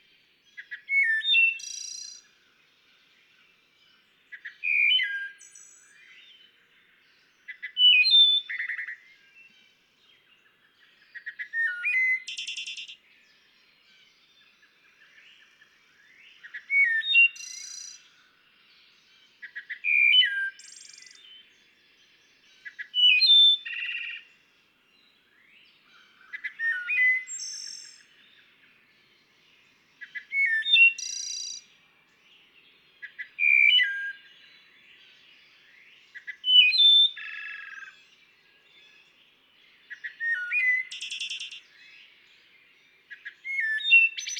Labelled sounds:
Wood Thrush (Hylocichla mustelina)
- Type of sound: dawn song